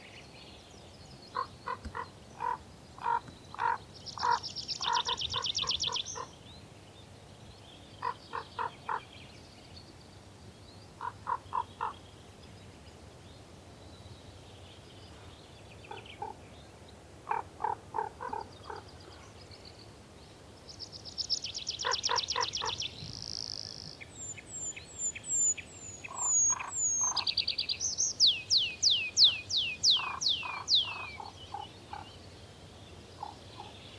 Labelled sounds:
Northern Raven (Corvus corax)
- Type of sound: call
- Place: Kalmthout, Antwerpen, Vlaanderen, Belgium
- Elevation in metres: 20
- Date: 2020-04-23 00:00